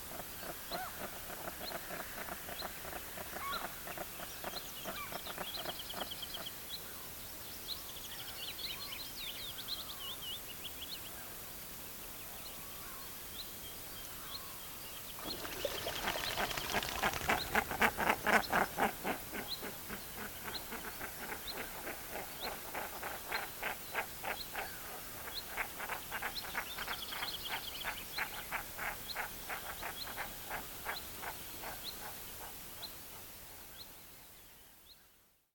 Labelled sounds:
Red-breasted Merganser (Mergus serrator)
- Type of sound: call